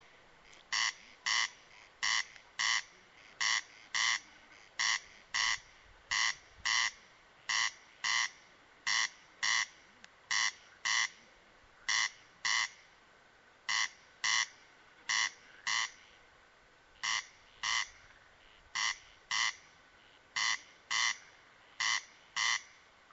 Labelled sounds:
Corn Crake (Crex crex)
- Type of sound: song
- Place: Gornomariyskiy rayon, Mari El Republic, Russian Federation
- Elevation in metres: 90
- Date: 2013-05-18 22:30